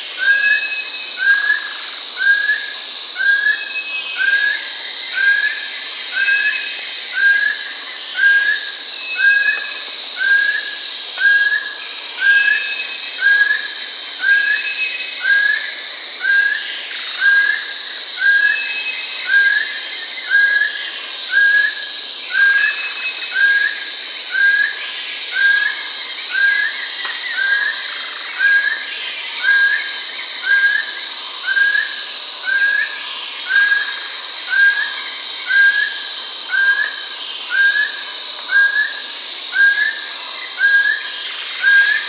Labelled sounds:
Rufous-collared Kingfisher (Actenoides concretus)
- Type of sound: song